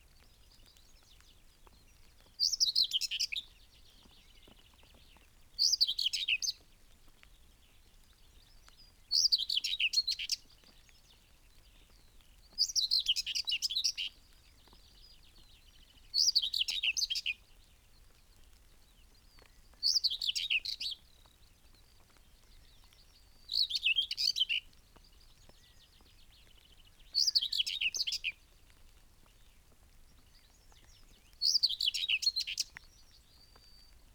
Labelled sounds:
Common Whitethroat (Curruca communis)
- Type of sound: song